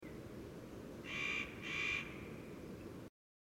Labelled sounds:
Spotted Nutcracker (Nucifraga caryocatactes)
- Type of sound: alarm call
- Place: Saint-Martin-d'Uriage, Isère, Auvergne-Rhône-Alpes, France
- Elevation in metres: 1100
- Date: 2020-01-03 09:00